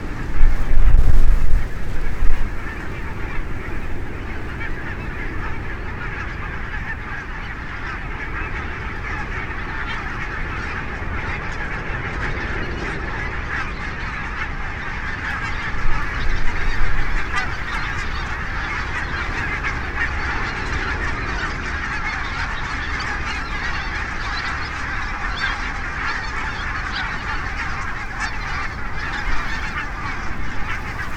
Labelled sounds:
Barnacle Goose (Branta leucopsis)